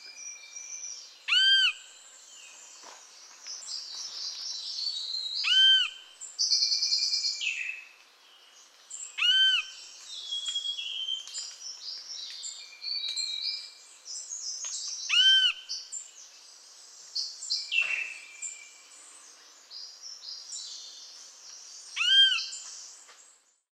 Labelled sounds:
Lesser Yellownape (Picus chlorolophus)
- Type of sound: call